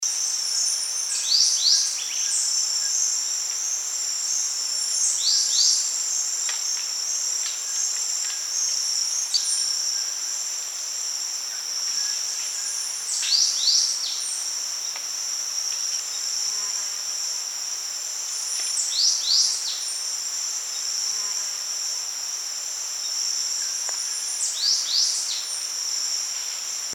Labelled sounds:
White-lored Euphonia (Euphonia chrysopasta)
- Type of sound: call
- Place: Presidente Figueiredo. Lages Ecological Park, Brazil
- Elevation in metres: 120
- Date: 2001-07-05 08:10
- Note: Beside an igarapé in terra firme forest. In midstory or canopy